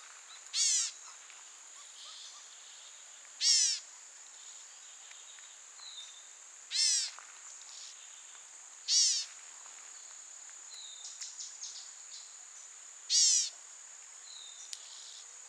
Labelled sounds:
Black-capped Gnatcatcher (Polioptila nigriceps)
- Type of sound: call